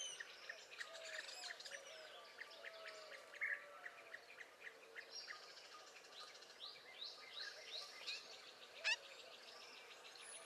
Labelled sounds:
Rose-throated Becard (Pachyramphus aglaiae)
- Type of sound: call